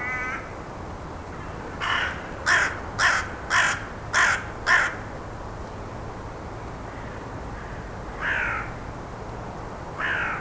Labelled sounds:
Hooded Crow (Corvus cornix)